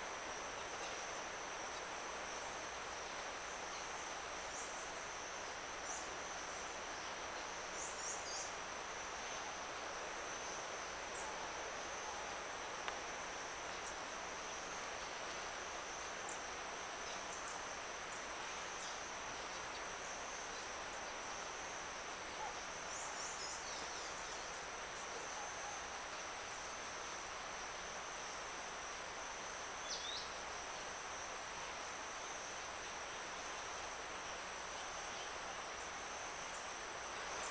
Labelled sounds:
White-shouldered Tanager (Loriotus luctuosus)
- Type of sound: call